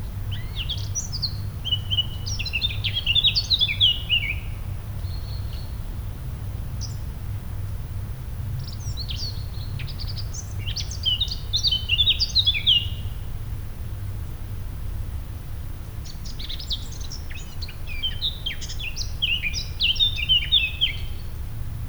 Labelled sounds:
Eurasian Blackcap (Sylvia atricapilla)
- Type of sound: song